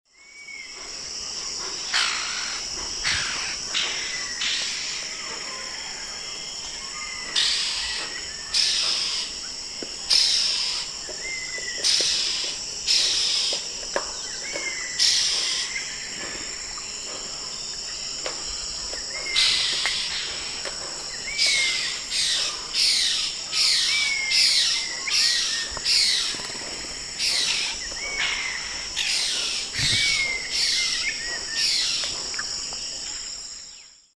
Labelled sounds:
Black-capped Donacobius (Donacobius atricapilla)
- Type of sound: call, agitated calls
- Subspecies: nigrodorsalis
- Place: Orellana: Laguna Añangu ('Napo Wildlife Center'), s-bank Río Napo, Ecuador
- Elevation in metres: 225